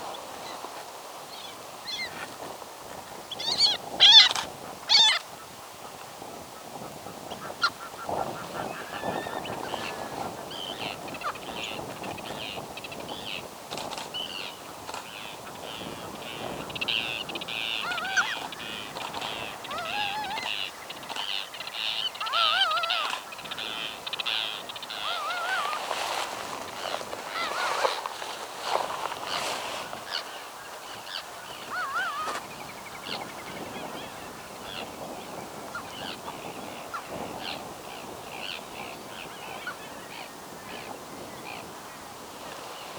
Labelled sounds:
Parasitic Jaeger (Stercorarius parasiticus)